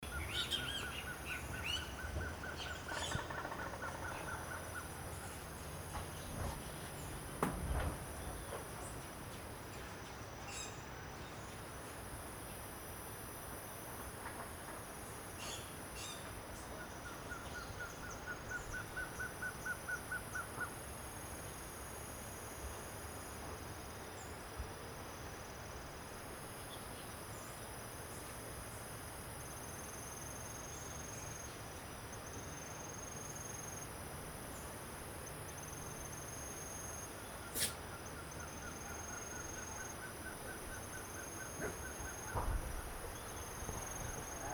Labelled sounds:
Gartered Trogon (Trogon caligatus)
- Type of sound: song
- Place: Pérez Zeledón, Provincia de San José, Costa Rica
- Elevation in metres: 750
- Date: 2017-01-25 07:30